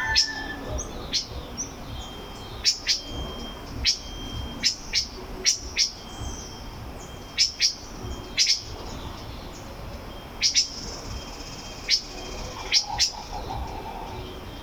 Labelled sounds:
Compact Weaver (Ploceus superciliosus)